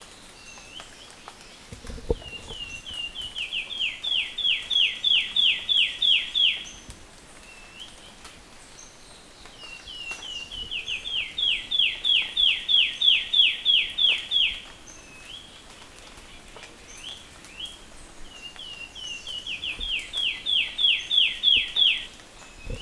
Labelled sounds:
Riverbank Warbler (Myiothlypis rivularis)
- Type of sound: song
- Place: Tapiraí, Tapiraí, São Paulo, Brazil
- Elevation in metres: 850
- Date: 2016-08-07 07:46